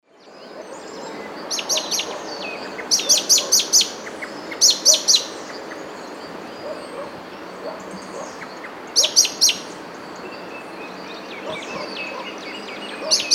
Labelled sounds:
Chiguanco Thrush (Turdus chiguanco)
- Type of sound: call
- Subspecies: chiguanco
- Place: Parque Universitario (PUEAR), Universidad Nacional de Loja, Loja, Ecuador
- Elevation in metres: 2300
- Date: 2014-10-30 08:30